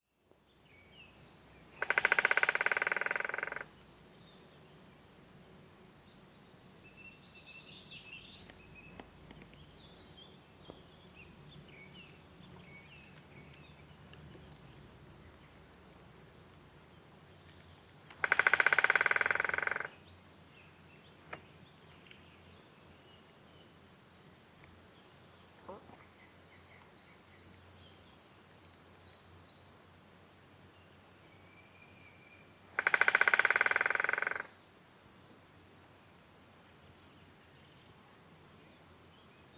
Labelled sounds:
White-backed Woodpecker (Dendrocopos leucotos)
- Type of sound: drumming
- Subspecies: lilfordi
- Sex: male
- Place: Opština Kolašin, Montenegro
- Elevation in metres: 800
- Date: 2017-04-28 09:30